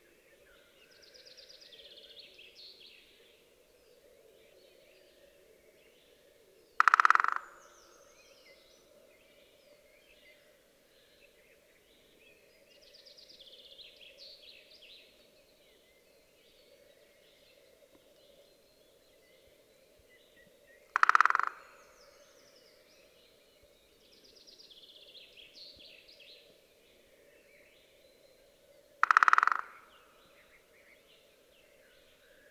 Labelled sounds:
Great Spotted Woodpecker (Dendrocopos major)
- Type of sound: drumming